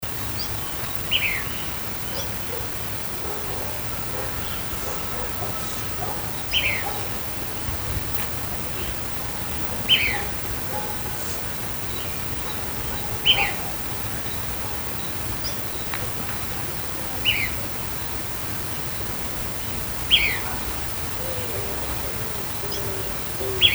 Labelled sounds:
Chilean Elaenia (Elaenia chilensis)
- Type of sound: song
- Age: adult
- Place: La Florida, Santiago, Región Metropolitana, Chile
- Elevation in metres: 700
- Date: 2021-01-01 09:00